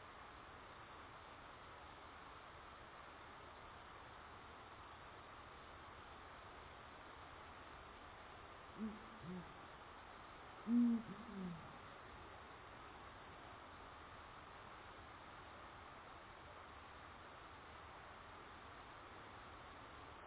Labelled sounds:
Blakiston's Fish Owl (Bubo blakistoni)
- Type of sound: duet